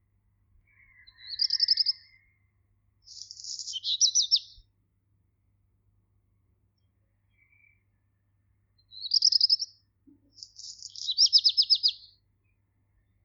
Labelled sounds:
Black Redstart (Phoenicurus ochruros)
- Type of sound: song